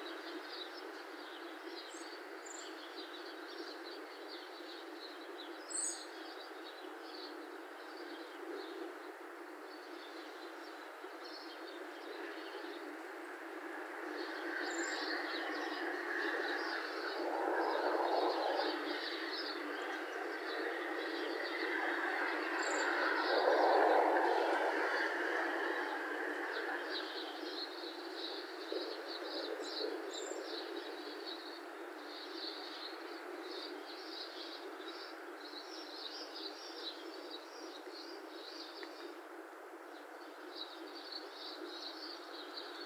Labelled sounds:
Eurasian Tree Sparrow (Passer montanus)